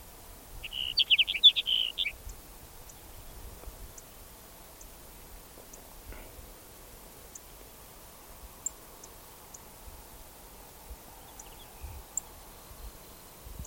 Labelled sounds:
Sagebrush Sparrow (Artemisiospiza nevadensis)